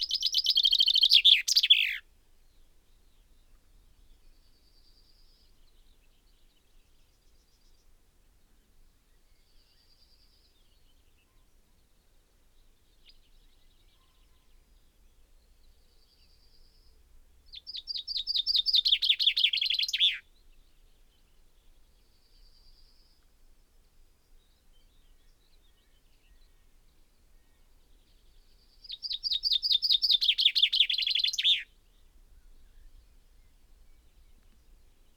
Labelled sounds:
Common Chaffinch (Fringilla coelebs)
- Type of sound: song